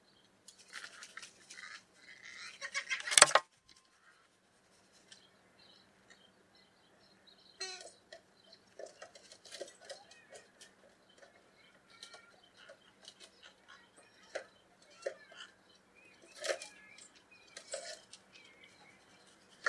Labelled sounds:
Hooded Crow (Corvus cornix)
- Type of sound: subsong
- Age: juvenile
- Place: Berlin-Kreuzberg, Germany
- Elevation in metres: 40
- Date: 2022-06-22 10:30
- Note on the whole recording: A juvenile Hooded crow (Corvus cornix) babbles while tampering with the recorder. Urban enviroment with basswood, maple and plane trees and various bushes nearby. Clear sky, ca. 20° C, light wind from sw. Recorded with a small hidden recorder close to the birds at a feeding place. NR and HPF applied